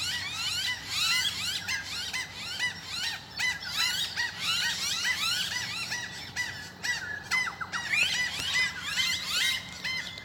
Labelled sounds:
Noisy Friarbird (Philemon corniculatus)
- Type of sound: call